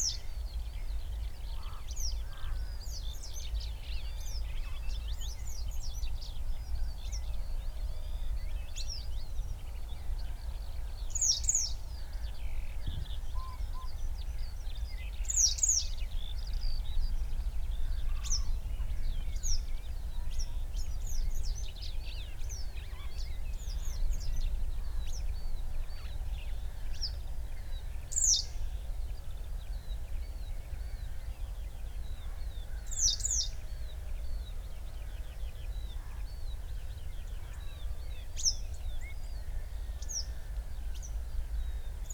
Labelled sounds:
Western Yellow Wagtail (Motacilla flava)